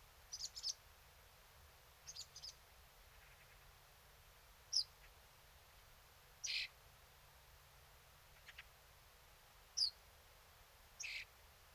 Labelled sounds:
Corn Bunting (Emberiza calandra)
- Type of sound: call